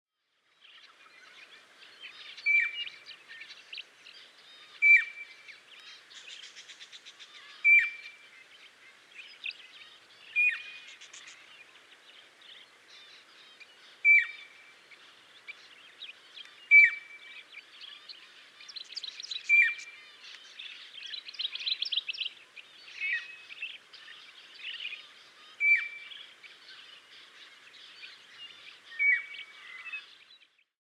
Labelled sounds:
Red-backed Kingfisher (Todiramphus pyrrhopygius)
- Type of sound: song
- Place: Sturt NP, Olive Downs area, New South Wales, Australia
- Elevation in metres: 190
- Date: 2020-08-27 07:00